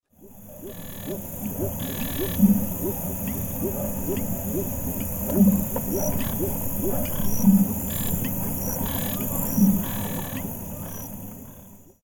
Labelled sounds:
Pinnated Bittern (Botaurus pinnatus)
- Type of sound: song
- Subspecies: pinnatus
- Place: Manabí: La Segua marsh (Chone lakes), Ecuador
- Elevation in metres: 20